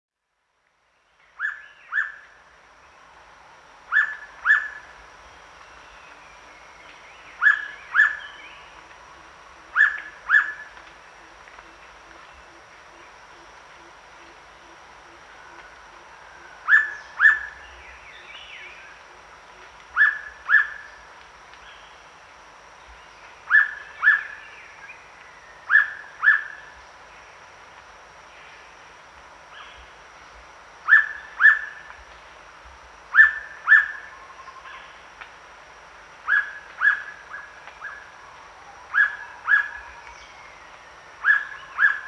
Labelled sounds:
Hooded Pitta (Pitta sordida)
- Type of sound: song
- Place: Danum Valley, Sabah, Borneo, Malaysia
- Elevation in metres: 240